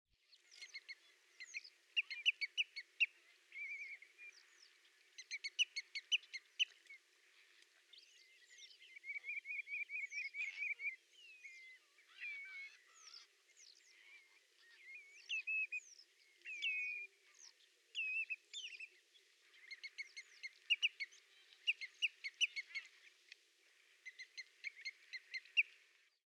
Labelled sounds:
Common Redshank (Tringa totanus)
- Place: Salines de Sant Antoni, Delta de l'Ebre, Spain
- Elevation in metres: 0
- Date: 2023-03-23 11:00